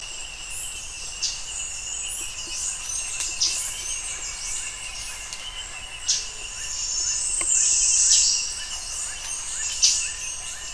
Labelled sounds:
Grey-headed Warbler (Myiothlypis griseiceps)
- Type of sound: duet, song
- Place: Cerro Negro, Monagas, Venezuela
- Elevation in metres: 1200
- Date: 1994-04-10
- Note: ID certainty 100%. (Archiv. tape 9 side A track 26 seq. A)